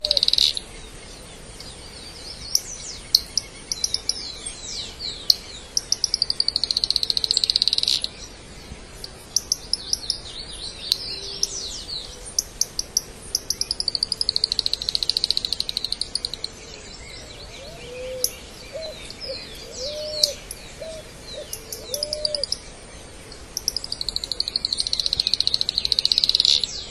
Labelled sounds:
Fork-tailed Flycatcher (Tyrannus savana)
- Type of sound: song
- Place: Arroyo Mataojo -Salto, Uruguay
- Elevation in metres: 140
- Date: 2011-10-22 06:00